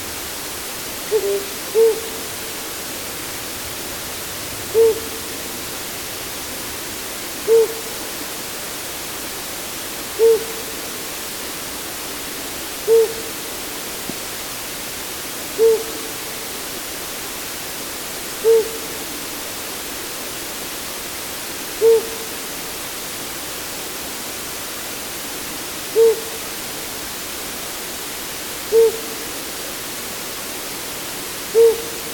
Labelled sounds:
Flammulated Owl (Psiloscops flammeolus)
- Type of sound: song